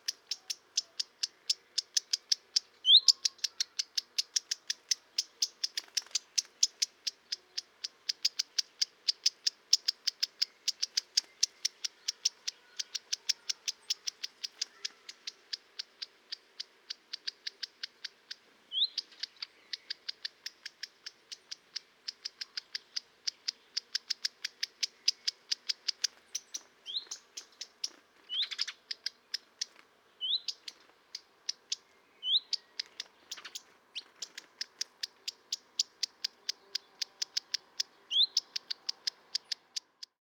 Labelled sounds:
Common Redstart (Phoenicurus phoenicurus)
- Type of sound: alarm call